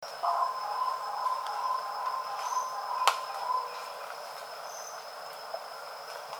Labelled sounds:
Spot-winged Wood Quail (Odontophorus capueira)
- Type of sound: song
- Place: Sucupira - Santa Cruz Cabrália, Bahia, Brazil
- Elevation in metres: 80
- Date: 2017-05-14 07:00
- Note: FCF2113 - Fonoteca Casa da Floresta